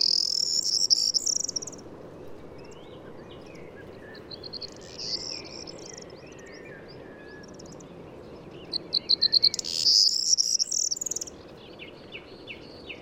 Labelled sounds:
Corn Bunting (Emberiza calandra)
- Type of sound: song